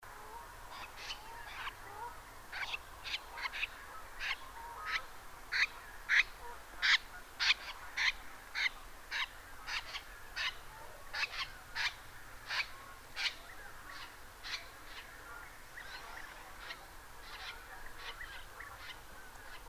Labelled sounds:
Wilson's Snipe (Gallinago delicata)
- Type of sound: call
- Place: Delmarva Peninsula (near Chincoteague), Accomack County, Virginia, United States
- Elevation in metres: 0
- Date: 2021-05-07 20:27